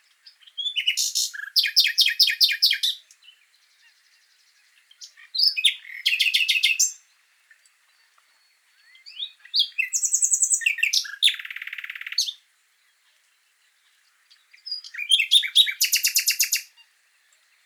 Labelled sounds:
Common Nightingale (Luscinia megarhynchos)
- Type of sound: song